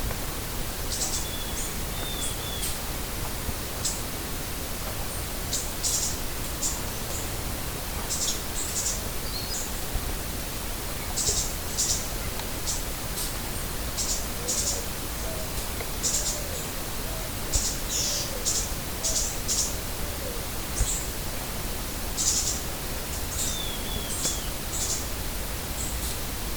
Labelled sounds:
Star-throated Antwren (Rhopias gularis)
- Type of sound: call
- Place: Parque Estadual da Serra Furada, Orleans, Santa Catarina, Brazil
- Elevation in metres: 420
- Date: 2015-06-06 07:30